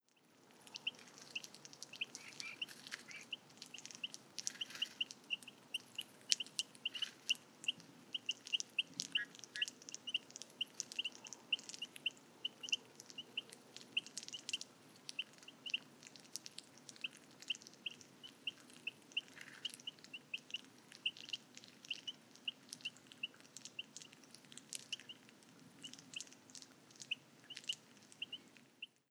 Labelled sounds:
Eurasian Bullfinch (Pyrrhula pyrrhula)
- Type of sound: call
- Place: Åsmyran, Umeå, Västerbottens län, Sweden
- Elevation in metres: 50
- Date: 2021-11-24 09:00
- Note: A flock of five birds feeding on birch buds